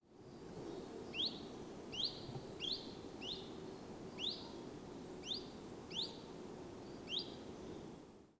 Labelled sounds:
Common Chiffchaff (Phylloscopus collybita)
- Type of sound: call
- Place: Gmina Wyry (near Wyry), Powiat mikołowski, Śląskie, Poland
- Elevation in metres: 260
- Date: 2020-09-24 08:35
- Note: The same bird as XC590742. Mixed forest, MKE 600, ZOOM H5